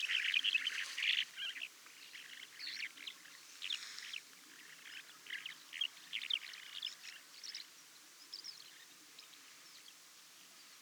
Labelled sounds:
Calandra Lark (Melanocorypha calandra)
- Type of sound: call, flight call
- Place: Arrondissement d'Arles (near Saint-Martin-de-Crau), Bouches-du-Rhone, Provence-Alpes-Côte d'Azur, France
- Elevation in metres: 20
- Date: 2022-11-13 09:00